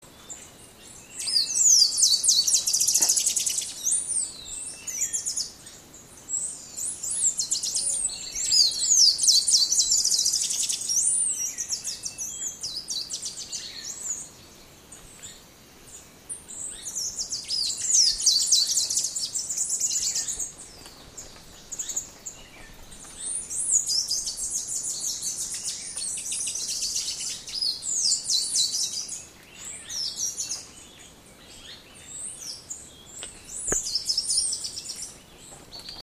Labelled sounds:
Choco Brushfinch (Atlapetes crassus)
- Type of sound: song
- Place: R. N. La Planada, Narino, Colombia
- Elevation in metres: 1700
- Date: 2016-08-22 06:00